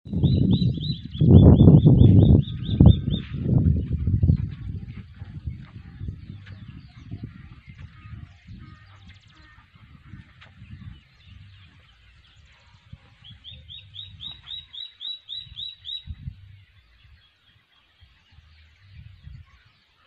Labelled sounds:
Gabar Goshawk (Micronisus gabar)
- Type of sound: call, flight call
- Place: Mandegee farm, oloitoktok, Kenya
- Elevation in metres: 1500
- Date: 2020-12-08 13:51